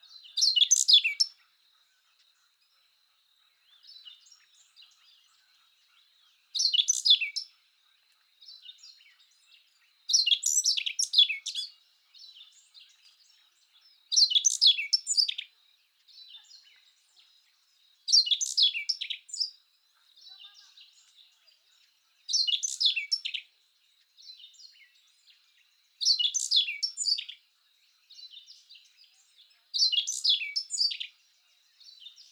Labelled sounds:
Orange-billed Nightingale-Thrush (Catharus aurantiirostris)
- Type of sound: duet, song
- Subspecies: melpomene
- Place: Tlalixtac de Cabrera, Tlalixtac de Cabrera, Oaxaca, Mexico
- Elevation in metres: 1600
- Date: 2022-07-03 09:49